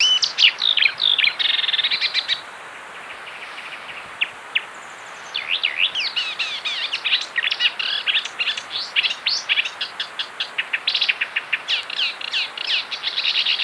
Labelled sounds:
Marsh Warbler (Acrocephalus palustris)
- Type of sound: song
- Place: Vindbrovägen, Årike Fyris, Uppsala län, Sweden
- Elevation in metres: 10
- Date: 1996-06-03 23:30
- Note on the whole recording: A different bird than XC620724